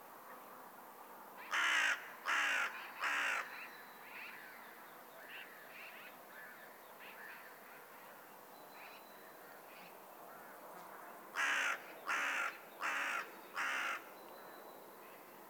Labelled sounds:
Carrion Crow (Corvus corone)
- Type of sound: call
- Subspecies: orientalis
- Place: Sorbulak canal, Kazakhstan
- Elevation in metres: 620
- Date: 2022-06-13 07:00